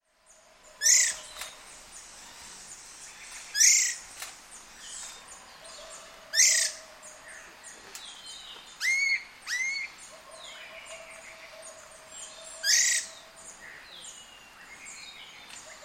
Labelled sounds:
Chestnut-bellied Thrush (Turdus fulviventris)
- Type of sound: song
- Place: Ocaña, Agua de la Virgen, Cerro de la virgen, Norte de Santander, Colombia
- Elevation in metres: 1500
- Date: 2017-01-20 16:00